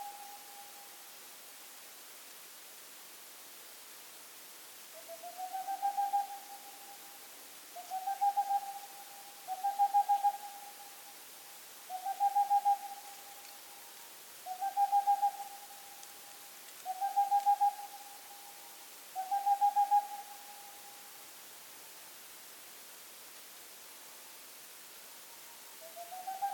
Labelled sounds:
Boreal Owl (Aegolius funereus)
- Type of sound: song